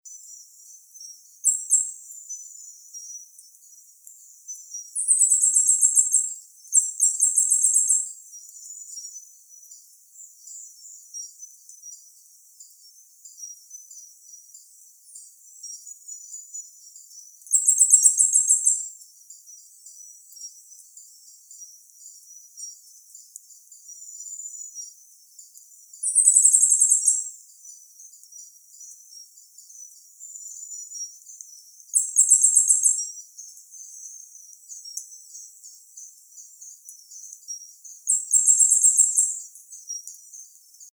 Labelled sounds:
Forest Fody (Foudia omissa)
- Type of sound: song
- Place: Ranomafana National Park, Vohiparara, Madagascar
- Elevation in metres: 950
- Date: 2012-11-13